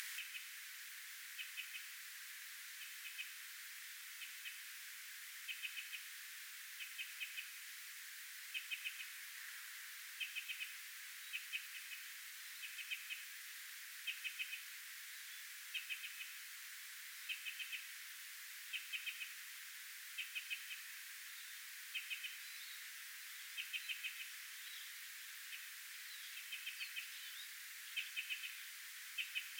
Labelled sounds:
Red Crossbill (Loxia curvirostra)
- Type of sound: call
- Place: Siebentischwald, Augsburg, Bavarian Swabia, Bavaria(katta 1), Germany
- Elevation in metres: 500
- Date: 2016-02-09 15:00
- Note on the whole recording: "very excited (aggression?) call" -- in mixed forest -- sound was trapped